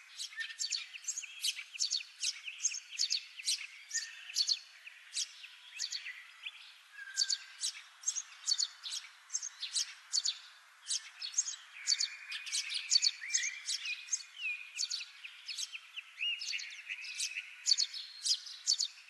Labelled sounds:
Eurasian Tree Sparrow (Passer montanus)